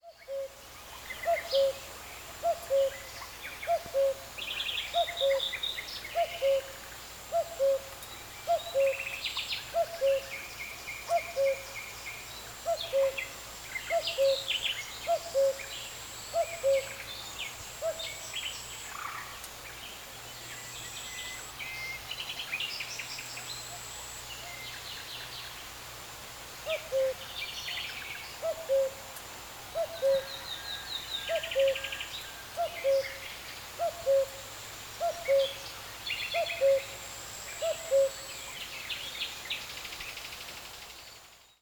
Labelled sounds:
Common Cuckoo (Cuculus canorus)
- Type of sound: song
- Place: Torano, TE, Italy
- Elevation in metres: 190
- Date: 2016-06-08 18:30
- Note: Singing from the top of a poplar, near a pond